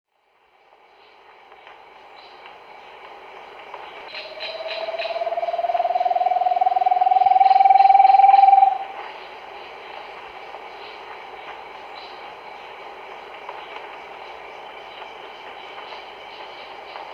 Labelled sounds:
Great Antpitta (Grallaria excelsa)
- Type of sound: song
- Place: Parque Nacional Yacambú, Lara, Venezuela
- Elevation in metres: 1800
- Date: 2006-11-03 14:00
- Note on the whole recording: Fantastic bird and a complete tart